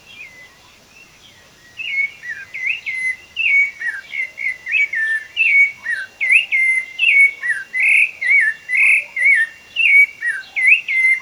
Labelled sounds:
Rufous-bellied Thrush (Turdus rufiventris)
- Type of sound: song